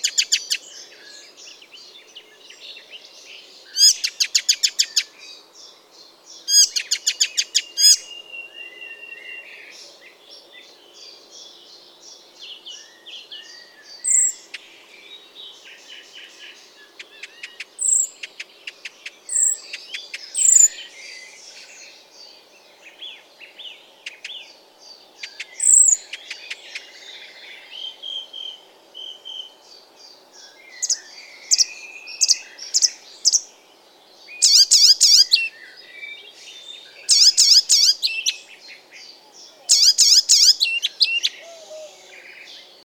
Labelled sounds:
Icterine Warbler (Hippolais icterina)
- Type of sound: song